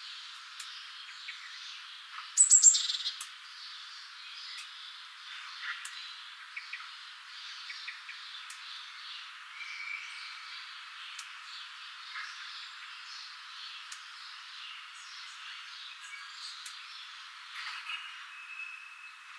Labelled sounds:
Eurasian Blue Tit (Cyanistes caeruleus)
- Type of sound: 'alarm angry'